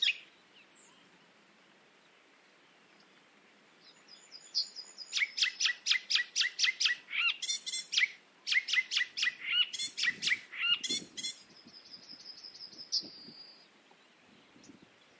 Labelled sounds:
Icterine Warbler (Hippolais icterina)
- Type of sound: song